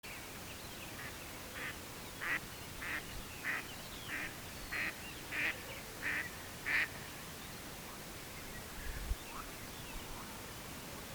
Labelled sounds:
Mallard (Anas platyrhynchos)
- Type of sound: flight call
- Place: Indyrchi, Yantikovsky District, Chuvashia Republic, Russian Federation
- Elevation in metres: 160
- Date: 2022-06-25 01:30